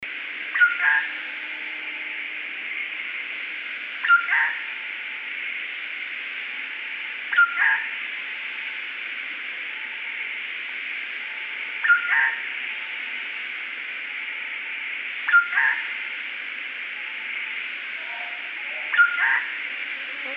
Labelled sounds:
Bornean Treepie (Dendrocitta cinerascens)
- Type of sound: call
- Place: Sarawak - road above Bakalalan, Malaysia
- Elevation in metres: 1230
- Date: 2014-04-13 09:38